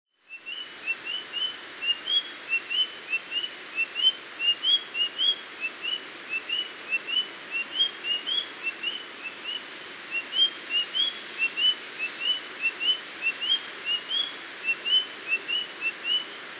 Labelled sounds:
White-starred Robin (Pogonocichla stellata)
- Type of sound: song
- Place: Magamba forest reserve, Tanga, Tanzania
- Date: 2019-11-02 09:30